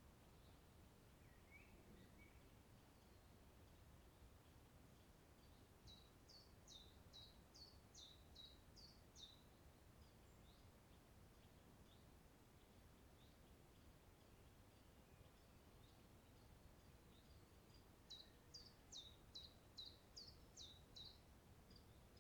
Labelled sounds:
Common Chiffchaff (Phylloscopus collybita)